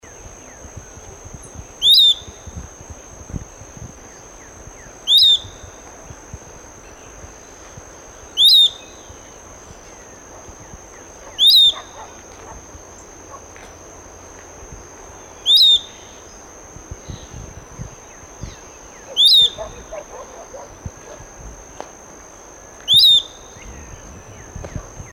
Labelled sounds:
Piratic Flycatcher (Legatus leucophaius)
- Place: Zamora-Chinchipe: Valladolid, Ecuador
- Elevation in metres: 1600
- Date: 2015-02-02 10:00